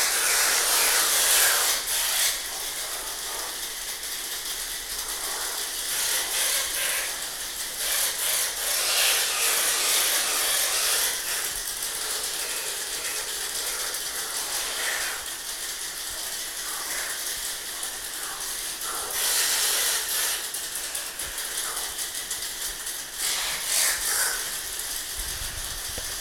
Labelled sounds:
Oilbird (Steatornis caripensis)